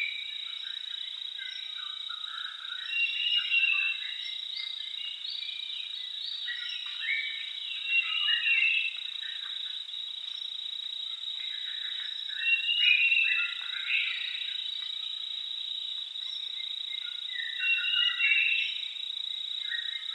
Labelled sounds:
Grey-throated Tit-Flycatcher (Myioparus griseigularis)
- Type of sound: song